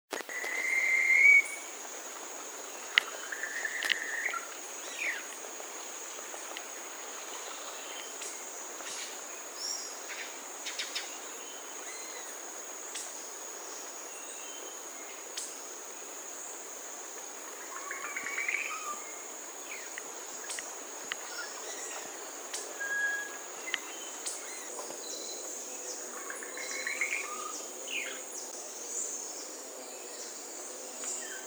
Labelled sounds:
Scarlet-rumped Cacique (Cacicus microrhynchus)
- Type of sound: call, song
- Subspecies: pacificus
- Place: 2.7km E Alto Tambo, Esmeraldas, Ecuador
- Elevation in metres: 890
- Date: 1997-07-29 10:00
- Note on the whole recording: Natural vocalizations from a mixed flock about 5-15m up